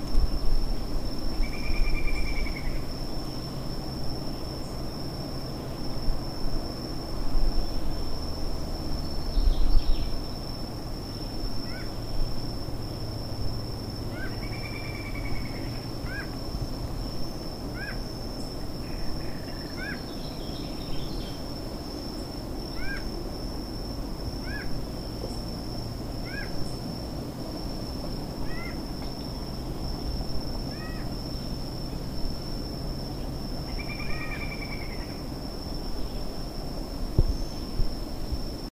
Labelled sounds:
Hook-billed Kite (Chondrohierax uncinatus)
- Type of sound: song